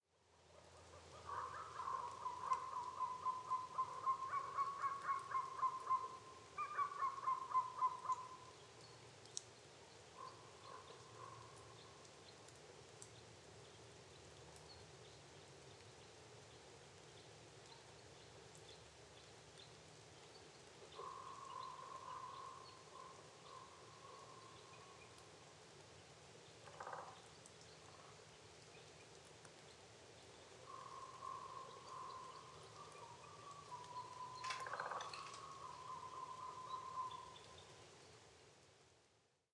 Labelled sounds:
Golden Eagle (Aquila chrysaetos)
- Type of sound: call
- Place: Vindeln, Vindeln Municipality, Västerbottens län, Sweden
- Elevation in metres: 170
- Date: 2022-01-24 08:00
- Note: Excerpt from an unattended multiday recording session in older coniferous forest. Exact locality undisclosed, site pinned at commune population center